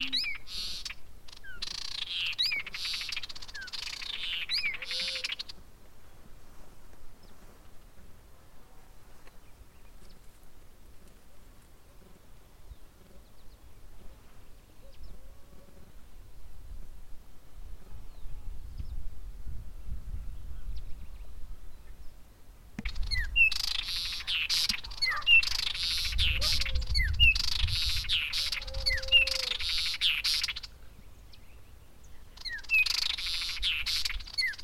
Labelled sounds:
Apolinar's Wren (Cistothorus apolinari)
- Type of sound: song
- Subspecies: apolinari
- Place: Vereda Suse, Aquitania, Lago de Tota (5.495, -72.948) - Aquitania, Boyacá, Colombia
- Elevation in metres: 3015
- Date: 2020-03-15 08:30